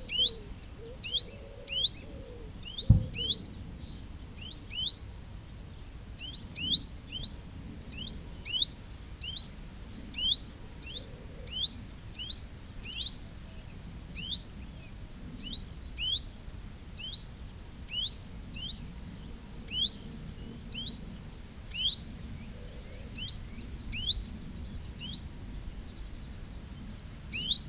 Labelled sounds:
Common Chiffchaff (Phylloscopus collybita)
- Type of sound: call